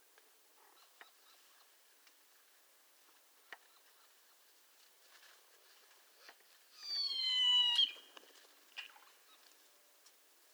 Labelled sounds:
Great-tailed Grackle (Quiscalus mexicanus)